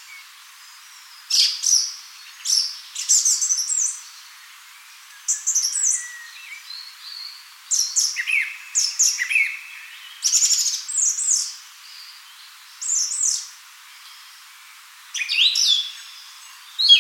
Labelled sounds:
Song Thrush (Turdus philomelos)